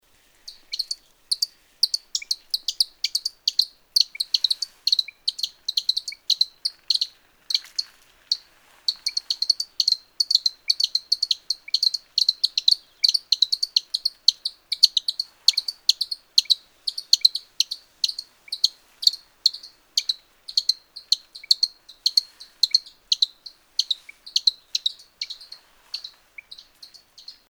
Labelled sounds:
White-throated Treerunner (Pygarrhichas albogularis)
- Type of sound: call
- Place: Reserva Nacional Altos de Lircay, VII Region., Chile
- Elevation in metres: 1400
- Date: 2011-11-10 08:30
- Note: agitated calls from a pair in response to playback of Austral Pygmy-Owl